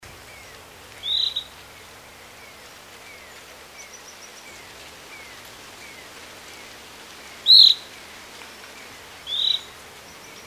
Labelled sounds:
Tropical Pewee (Contopus cinereus)
- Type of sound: song
- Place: Ramal do Santa Rosa - Terra Indígena São Marcos - Roraima, Brazil
- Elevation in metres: 220
- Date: 2012-11-03 12:33
- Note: First record of the species to Roraima (Brazil). I suspect it was crossing the area. I'm not sure about the subspecies involved (bogotensis or surinamensis?). I observed two individuals in the same site, foraging in savanna-like environment near to paths of dry forest. Primeiro registro da espécie para Roraima. Suspeito que estivesse de passagem pelo local. A sub-espécie envolvida pode ser a bogotensis ou a surinamensis. Observamos dois indivíduos (casal?) forrageanda em área de cerrado rupestre, com árvores e altas, não muito longe (menos de 50 metros) de manchas floresta seca